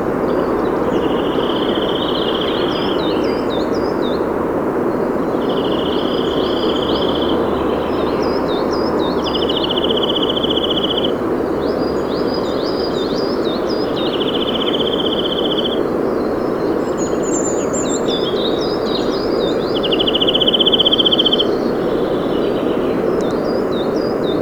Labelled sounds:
Corsican Nuthatch (Sitta whiteheadi)